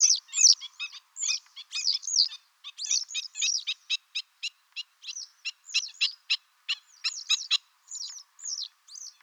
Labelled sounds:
Western Yellow Wagtail (Motacilla flava)
- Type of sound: call
- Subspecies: feldegg
- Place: Lesbos, North Aegean Region, Decentralized Administration of the Aegean, Greece
- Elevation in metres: 0
- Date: 2021-06-26 09:30